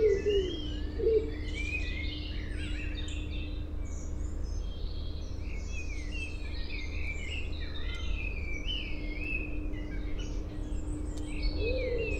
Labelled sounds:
Common Wood Pigeon (Columba palumbus)
- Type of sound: song